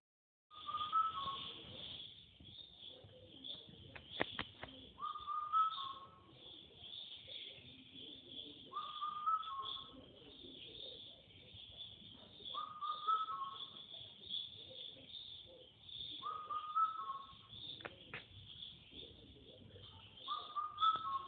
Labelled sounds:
Indian Cuckoo (Cuculus micropterus)
- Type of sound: song
- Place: Mallapuzhassery, Pathanamthitta, Kerala, India
- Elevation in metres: 10
- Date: 2016-05-24 06:30